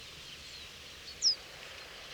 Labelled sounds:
Common Reed Bunting (Emberiza schoeniclus)
- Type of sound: flight call
- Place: Héliport CROSS Gris Nez (near Audinghen), Pas-de-Calais, Hauts-de-France, France
- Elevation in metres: 50
- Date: 2022-10-31 09:00